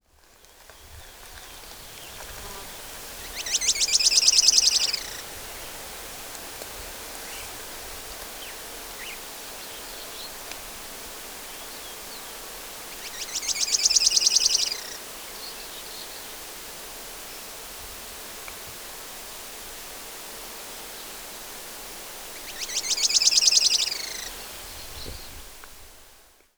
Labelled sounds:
Sharp-billed Canastero (Asthenes pyrrholeuca)
- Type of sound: song
- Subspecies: sordida
- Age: adult
- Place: Camino a Valle Nevado - Plaza de los Pumas, Chile
- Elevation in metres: 2400
- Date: 2023-11-13 09:58
- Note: ZOOM0002_Tr1 - Canastero de cola larga - Song.wav